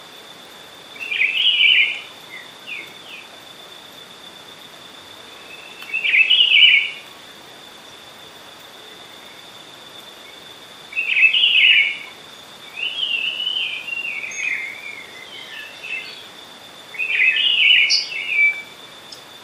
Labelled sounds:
Rufous-browed Peppershrike (Cyclarhis gujanensis)
- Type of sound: call, song
- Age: adult
- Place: Silvânia, Goiás, Floresta Nacional de Silvânia., Brazil
- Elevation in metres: 950
- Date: 2022-03-11 6:33